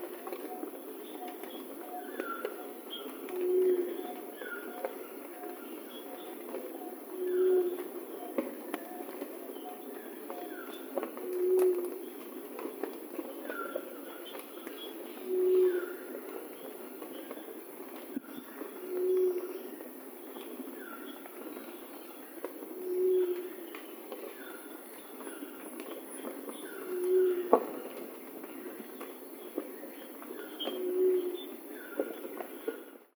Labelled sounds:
White-throated Quail-Dove (Zentrygon frenata)
- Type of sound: song